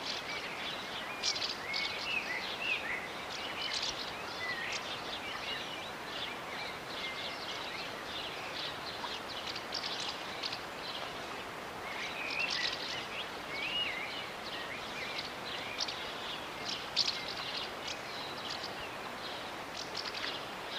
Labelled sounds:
Common House Martin (Delichon urbicum)
- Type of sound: call